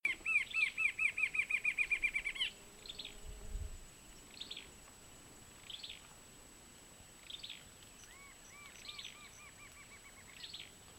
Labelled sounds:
Rufous-winged Antshrike (Thamnophilus torquatus)
- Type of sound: song
- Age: adult
- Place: Crato, Ceará, Brazil
- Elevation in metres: 900
- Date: 2015-04-07 07:30